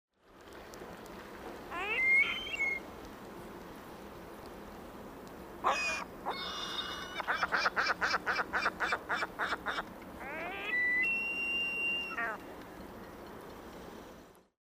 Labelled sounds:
California Gull (Larus californicus)
- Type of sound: call
- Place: J Street Marina, Chula Vista, San Diego Co, California, United States
- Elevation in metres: 0
- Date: 2017-02-07 07:22
- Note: second winter bird